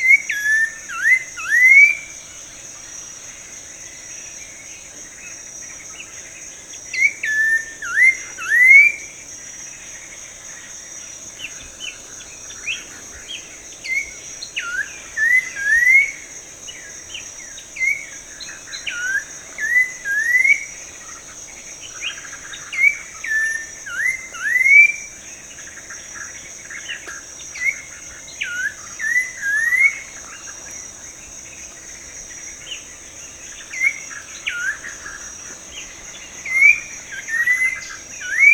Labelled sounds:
Tanzanian Illadopsis (Illadopsis distans)
- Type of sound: song